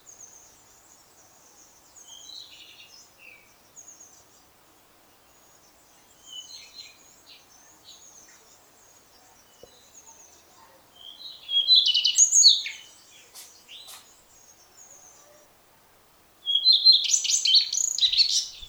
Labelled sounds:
Common Redstart (Phoenicurus phoenicurus)
- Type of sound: song